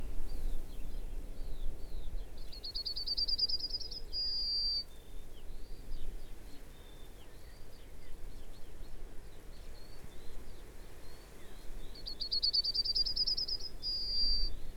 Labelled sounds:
Yellowhammer (Emberiza citrinella)
- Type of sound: song
- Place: Ryedale District (near West Lutton), North Yorkshire, England, United Kingdom
- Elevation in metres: 90
- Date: 2015-06-07 06:46